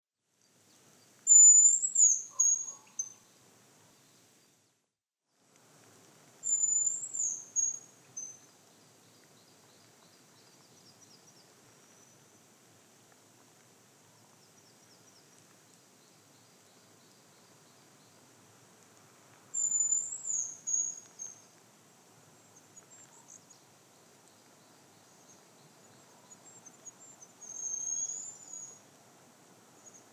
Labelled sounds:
Hazel Grouse (Tetrastes bonasia)
- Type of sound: song
- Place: Östervåla area, Uppland, Sweden
- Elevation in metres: 50
- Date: 2012-03-24 11:50
- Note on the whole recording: After playback of song. A second male is also responding in the background, and a few female calls can be heard